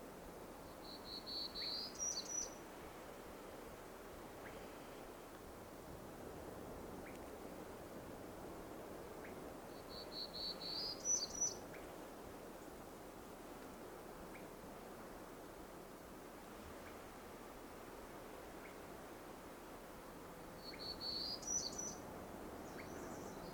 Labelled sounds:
Townsend's Warbler (Setophaga townsendi)
- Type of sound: song